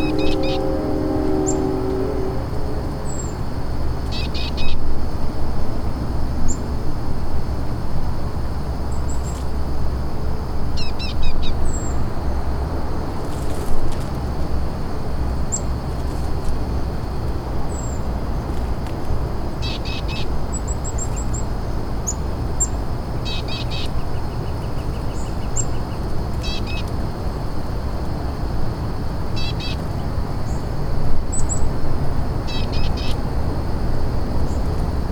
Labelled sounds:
Black-capped Chickadee (Poecile atricapillus)